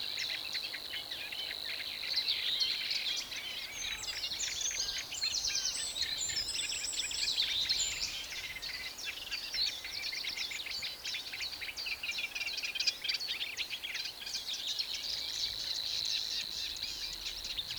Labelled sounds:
Savi's Warbler (Locustella luscinioides)
- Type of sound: song